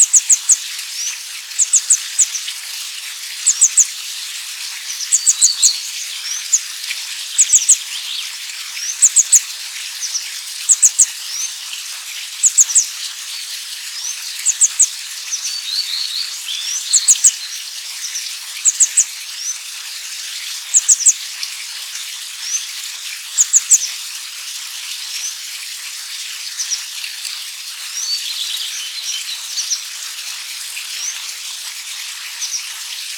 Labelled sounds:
Grey Wagtail (Motacilla cinerea)